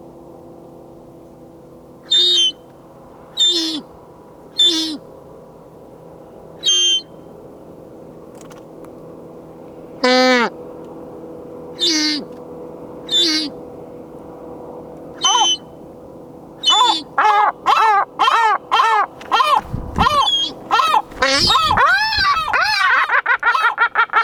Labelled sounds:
Caspian Gull (Larus cachinnans)